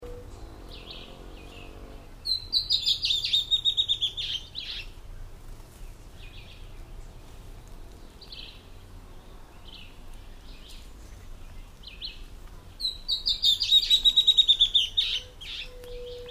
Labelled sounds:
Bertoni's Antbird (Drymophila rubricollis)
- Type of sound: song
- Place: Vidal Ramos, Santa Catarina, Brazil
- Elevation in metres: 400
- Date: 2012-12-30 09:30